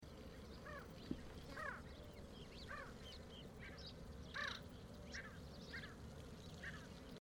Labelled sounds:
Pin-tailed Sandgrouse (Pterocles alchata)
- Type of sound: flight call
- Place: Dubai, United Arab Emirates
- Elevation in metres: 70
- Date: 2022-01-29 10:30